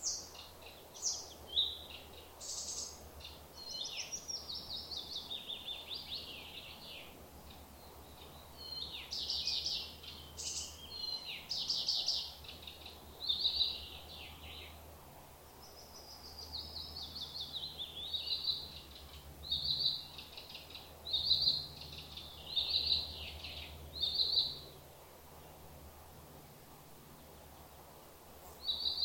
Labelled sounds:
Blyth's Reed Warbler (Acrocephalus dumetorum)
- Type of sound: song